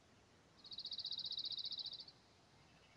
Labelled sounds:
Cirl Bunting (Emberiza cirlus)
- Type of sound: song
- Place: Vielmur-sur-Agout, Tarn, Occitanie, France
- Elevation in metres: 160
- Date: 2019-03-02 07:15